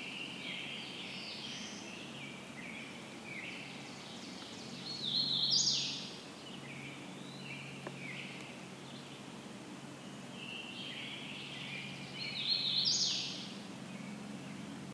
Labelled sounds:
Hooded Warbler (Setophaga citrina)
- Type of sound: song